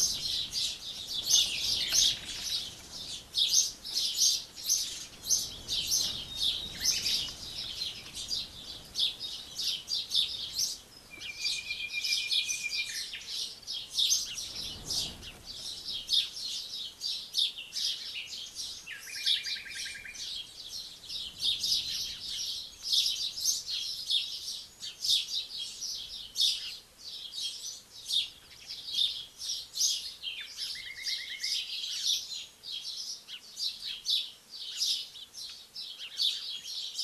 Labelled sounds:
House Sparrow (Passer domesticus)